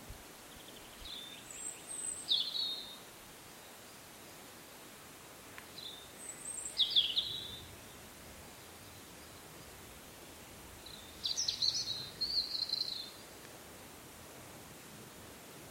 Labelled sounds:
European Robin (Erithacus rubecula)
- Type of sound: song